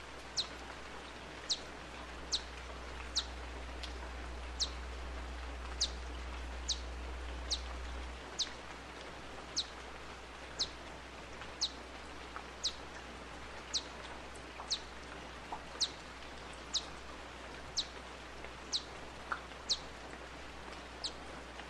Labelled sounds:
Fawn-breasted Brilliant (Heliodoxa rubinoides)
- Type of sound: call